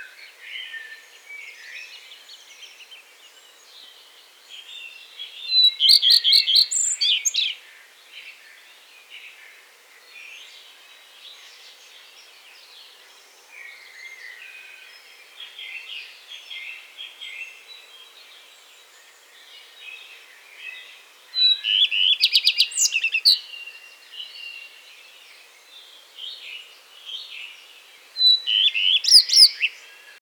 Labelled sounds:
Common Redstart (Phoenicurus phoenicurus)
- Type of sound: song